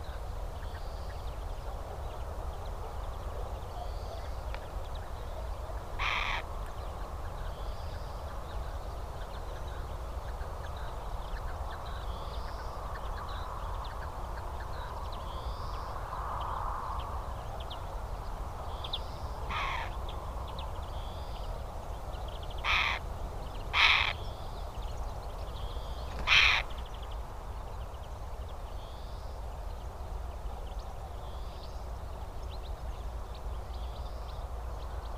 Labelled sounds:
Black-winged Kite (Elanus caeruleus)